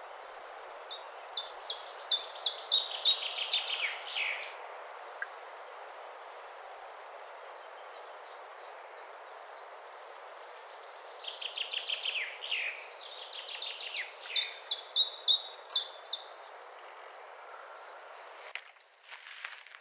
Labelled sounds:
Common Chiffchaff (Phylloscopus collybita)
- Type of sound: song